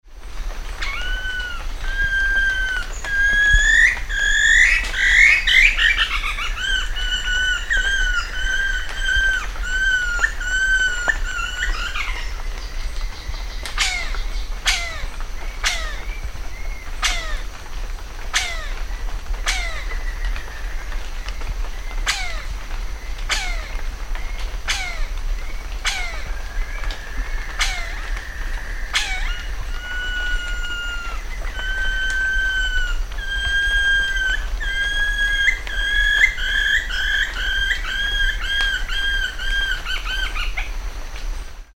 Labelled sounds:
Long-billed Woodcreeper (Nasica longirostris)
- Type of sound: call, song
- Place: ARCC, Madre de Dios, Peru
- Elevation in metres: 150
- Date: 2009-07-28 05:45